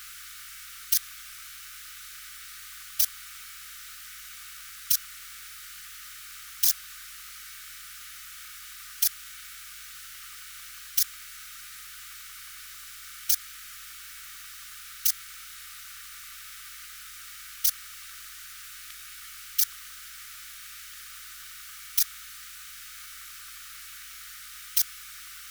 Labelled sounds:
Maquis Bush-cricket (Rhacocleis silvestrii)
- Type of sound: calling song